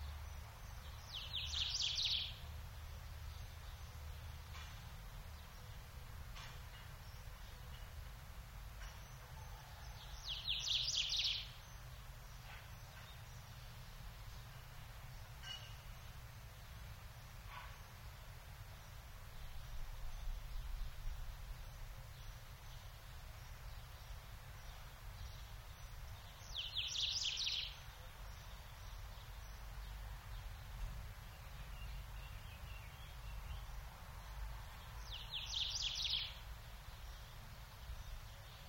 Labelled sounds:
House Bunting (Emberiza sahari)
- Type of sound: song